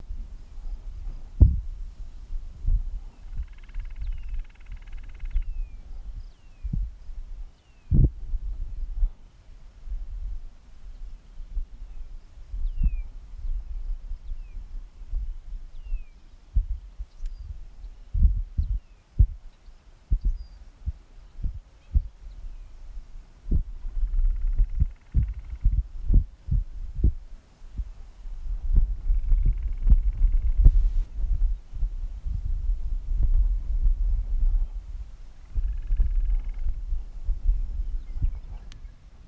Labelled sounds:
Upland Sandpiper (Bartramia longicauda)
- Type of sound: call
- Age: adult
- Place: Malta, Phillips County, Montana, United States
- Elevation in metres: 700
- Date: 2019-05-26 14:30
- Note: Recorded with Voice Memos on iPhone7, normalized to -3dB and converted to mp3. Beginning and end trimmed to remove noises by the recordist but otherwise no modifications. Bird was calling from the top of a fence post, about 5 feet off the ground, next to Hwy 191. Bird calls at 0:03, 0:24, 0:29, 0:35